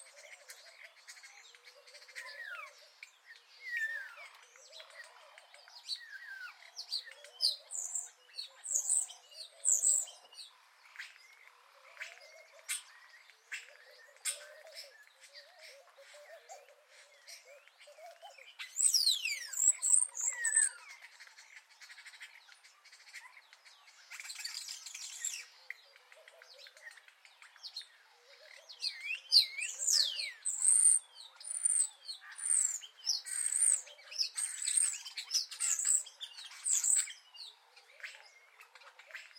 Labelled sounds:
Common Starling (Sturnus vulgaris)
- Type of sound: call